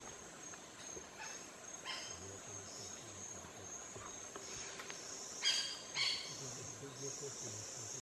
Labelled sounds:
Black-necked Red Cotinga (Phoenicircus nigricollis)
- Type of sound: call
- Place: Finca los peñas, Puerto Leguízamo, Putumayo, Colombia
- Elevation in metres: 190
- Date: 2017-03-19 10:30